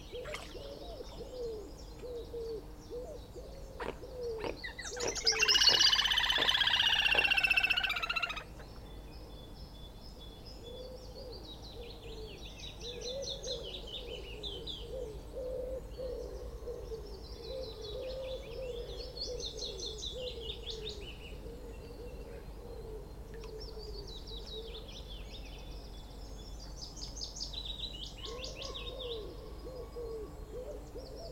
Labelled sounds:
Little Grebe (Tachybaptus ruficollis)